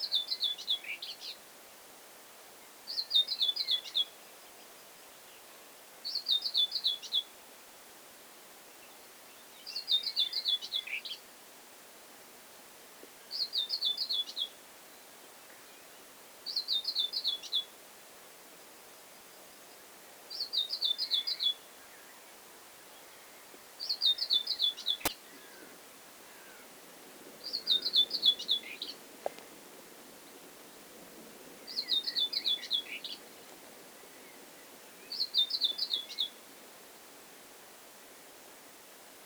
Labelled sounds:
Common Whitethroat (Curruca communis)
- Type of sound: song